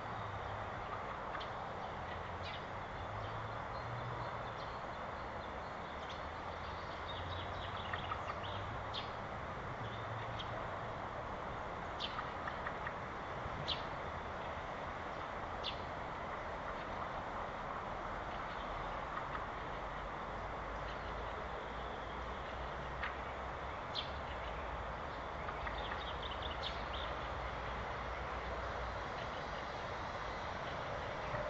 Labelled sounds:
Fieldfare (Turdus pilaris)
- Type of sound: call